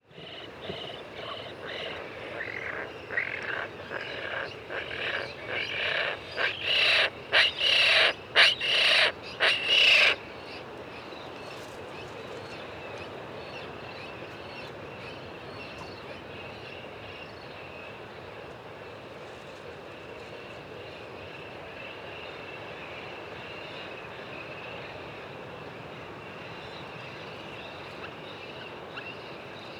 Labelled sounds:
Cassin's Auklet (Ptychoramphus aleuticus)
- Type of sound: song
- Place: Southeast Farallon Island, San Francisco County, California, United States
- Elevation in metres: 30
- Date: 2023-11-02 22:00